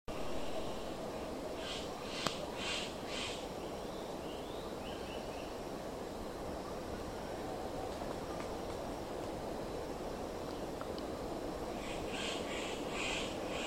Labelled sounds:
Greater Lophorina (Lophorina superba)
- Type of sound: call
- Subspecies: superba
- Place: Rondon Ridge, Mount Hagen, Dei District, Western Highlands Province, Papua New Guinea
- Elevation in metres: 1600
- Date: 2014-04-19 16:30
- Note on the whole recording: The usual squawks of this taxon, presumably a male